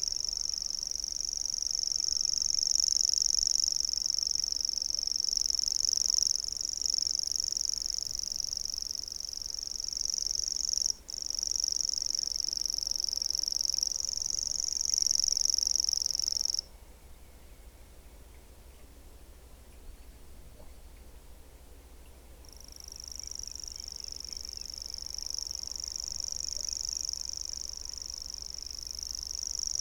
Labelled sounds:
Common Grasshopper Warbler (Locustella naevia)
- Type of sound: song